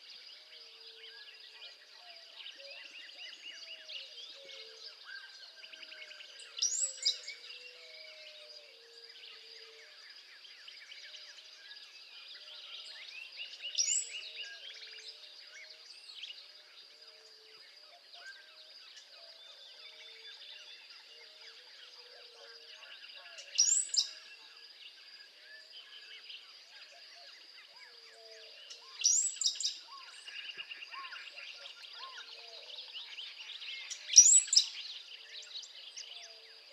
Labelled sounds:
Five-striped Sparrow (Amphispizopsis quinquestriata)
- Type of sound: song